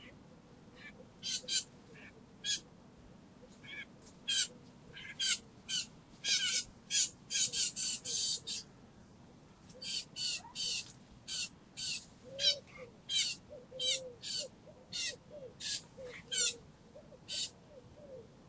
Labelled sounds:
Great Reed Warbler (Acrocephalus arundinaceus)
- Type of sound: call